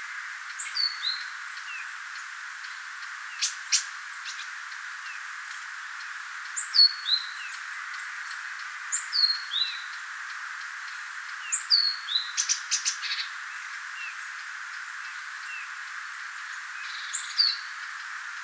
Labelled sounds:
Great Tit (Parus major)
- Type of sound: call